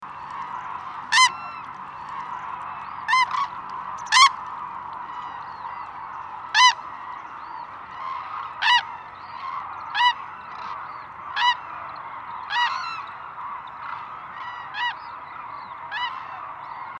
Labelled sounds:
White-naped Crane (Antigone vipio)
- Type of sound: call
- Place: Arasaki Crane Center, Kagoshima Prefecture, Japan
- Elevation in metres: 0
- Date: 2013-12-21 07:30
- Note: natural vocalizations; calls from a single bird flying over. These calls were higher pitched than most I heard from this species, perhaps a female bird?